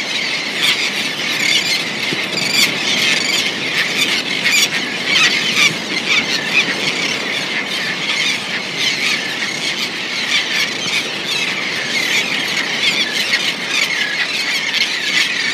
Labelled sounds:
Royal Tern (Thalasseus maximus)